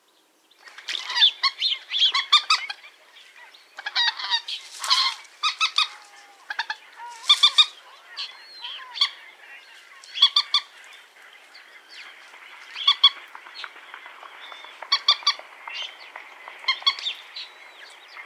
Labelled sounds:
Common Moorhen (Gallinula chloropus)
- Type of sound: alarm call, call, various calls
- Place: Vauvert, Gard, Occitanie, France
- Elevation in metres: 0
- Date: 2017-07-22 06:30